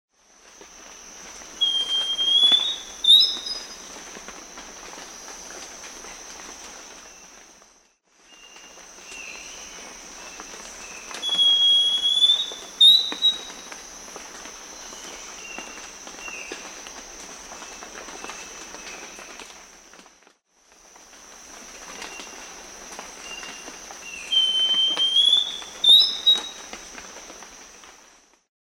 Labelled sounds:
Northern Schiffornis (Schiffornis veraepacis)
- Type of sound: song
- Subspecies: rosenbergi
- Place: Esmeraldas: Playa de Oro, village and vicinity, Río Santiago, Ecuador
- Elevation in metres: 300